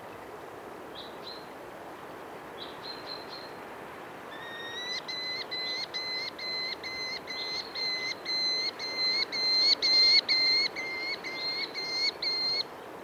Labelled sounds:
Merlin (Falco columbarius)
- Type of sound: call